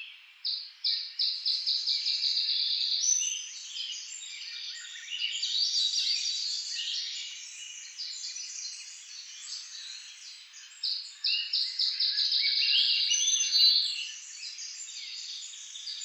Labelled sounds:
Swainson's Thrush (Catharus ustulatus)
- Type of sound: song